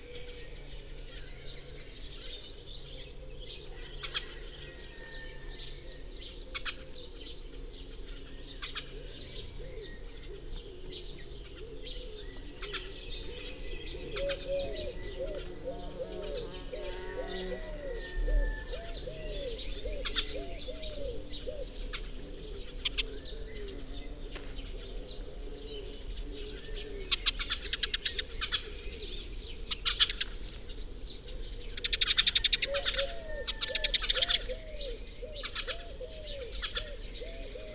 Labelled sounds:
Eurasian Tree Sparrow (Passer montanus)
- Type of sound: song